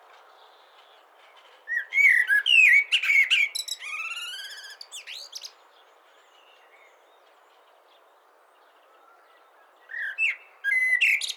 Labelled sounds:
Common Blackbird (Turdus merula)
- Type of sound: song